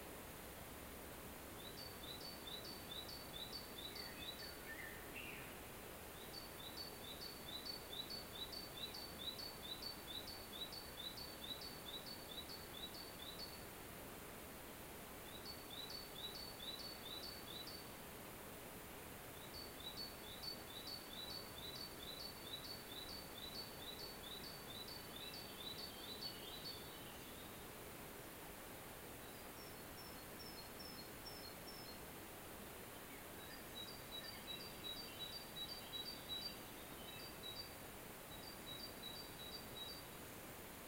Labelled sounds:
Great Tit (Parus major)
- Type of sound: song
- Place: Dubrava, Brescki rajon, Brest Region, Belarus
- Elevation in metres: 160
- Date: 2021-06-11 07:06